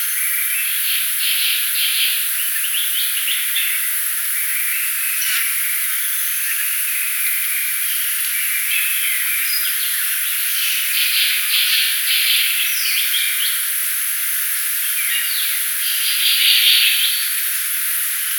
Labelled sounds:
Evergreen Forest Warbler (Bradypterus lopezi)
- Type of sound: song
- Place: Vikongwa camp and general area, Ndundulu, Udzungwa Mts, Tanzania
- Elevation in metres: 1385
- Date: 2018-11-03 13:16